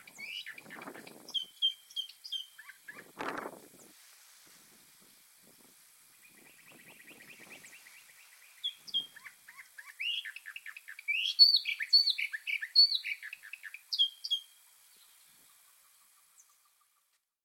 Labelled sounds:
Eastern Orphean Warbler (Curruca crassirostris)
- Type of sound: song